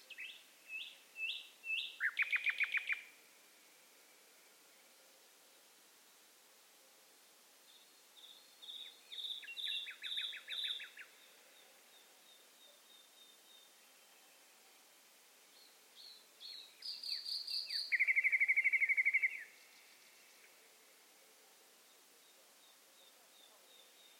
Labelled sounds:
Common Nightingale (Luscinia megarhynchos)
- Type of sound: song